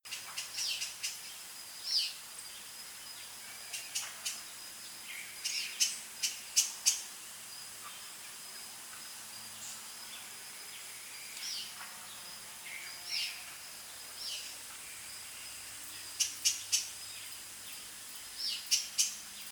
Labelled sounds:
Red-crowned Ant Tanager (Habia rubica)
- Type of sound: call
- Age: juvenile
- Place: Doutor Pedrinho, Doutor Pedrinho, Santa Catarina, Brazil
- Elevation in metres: 500
- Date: 2014-01-14 16:14